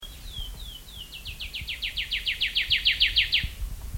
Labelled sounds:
Buff-rumped Warbler (Myiothlypis fulvicauda)
- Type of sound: song
- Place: Alta Floresta, Mato Grosso, Brazil
- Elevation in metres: 260
- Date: 2005-07-15 06:00
- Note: very short cut